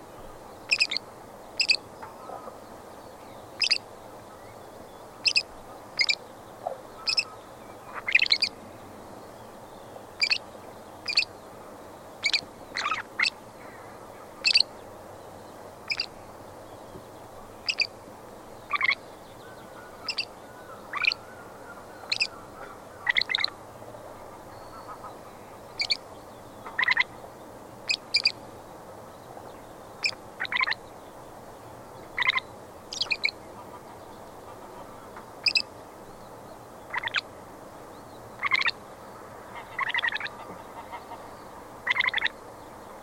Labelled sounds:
Great Grey Shrike (Lanius excubitor)
- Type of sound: song